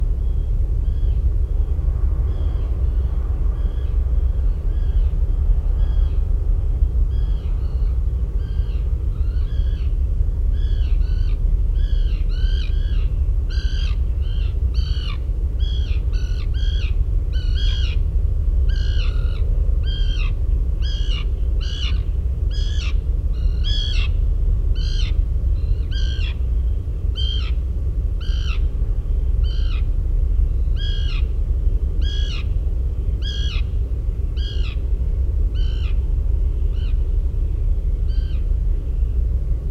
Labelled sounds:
Common Tern (Sterna hirundo)
- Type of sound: nocturnal flight call
- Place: Devesa de L'Albufera, Valencia, Spain
- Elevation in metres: 0
- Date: 2022-05-17 02:30